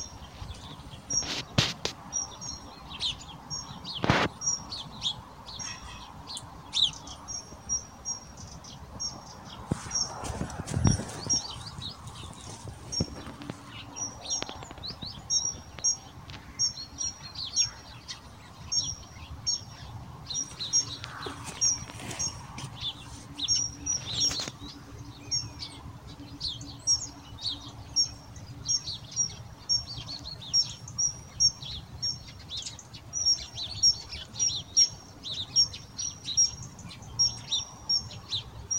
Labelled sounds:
Dunnock (Prunella modularis)